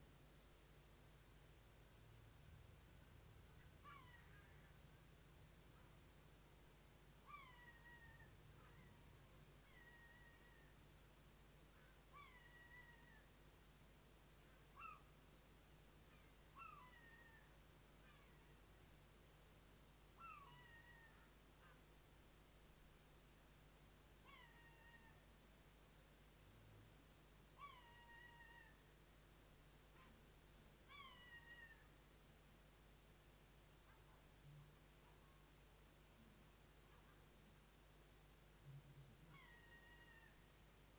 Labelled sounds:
European Herring Gull (Larus argentatus)
- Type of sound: nocturnal flight call
- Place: Rùm, Highland Council, Scotland, United Kingdom
- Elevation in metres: 10
- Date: 2021-04-25 22:57